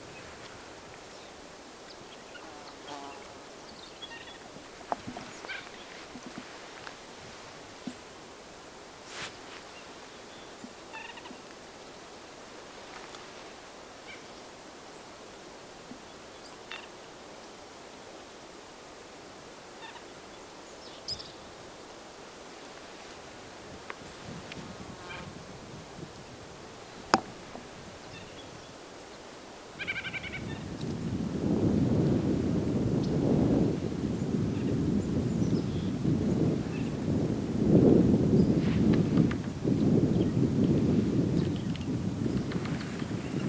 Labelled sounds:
White-breasted Nuthatch (Sitta carolinensis)
- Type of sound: call